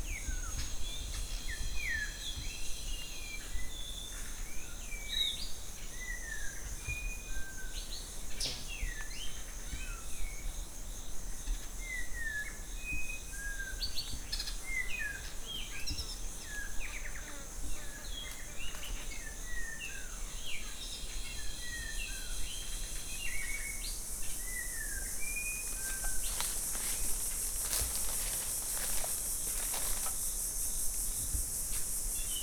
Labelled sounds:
Rufous-tailed Palm Thrush (Cichladusa ruficauda)
- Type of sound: song